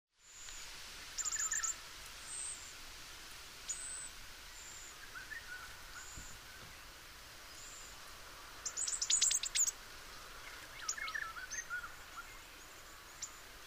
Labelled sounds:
Buff-rumped Thornbill (Acanthiza reguloides)
- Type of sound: call
- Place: Point Addis, Victoria, Australia
- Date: 2023-10-13 08:00